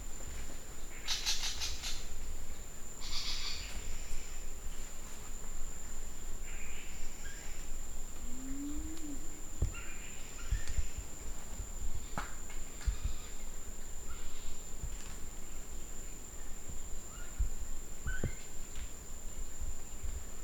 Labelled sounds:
Rarotonga Monarch (Pomarea dimidiata)